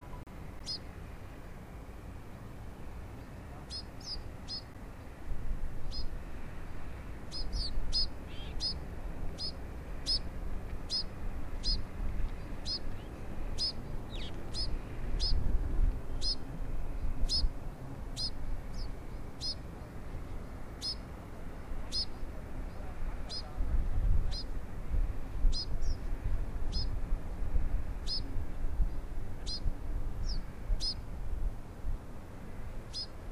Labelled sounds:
White-winged Snowfinch (Montifringilla nivalis)
- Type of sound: begging call
- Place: Sölden (near Solden), Imst District, Tyrol, Austria
- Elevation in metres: 2800
- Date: 2014-08-02 12:52